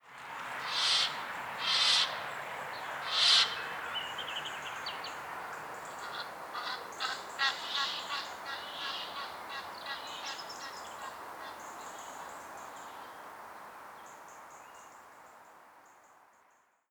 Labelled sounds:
Egyptian Goose (Alopochen aegyptiaca)
- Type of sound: flight call
- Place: Coombe Country park, Coventry, Warwickshire, England, United Kingdom
- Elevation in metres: 80
- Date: 2021-03-25 19:02